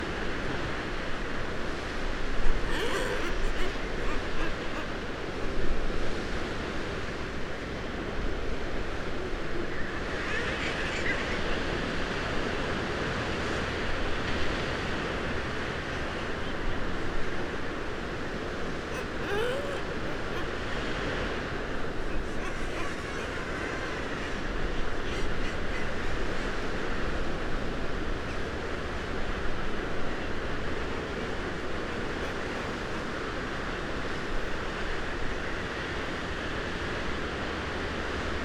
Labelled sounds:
Common Murre (Uria aalge)
- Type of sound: call
- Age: adult
- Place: Bempton Cliffs, East Riding of Yorkshire, England, United Kingdom
- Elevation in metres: 60
- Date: 2019-12-13 09:49
- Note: Guillemot call ... not filtered ... parabolic ... background noise ... apparently the birds visit the ledges during the winter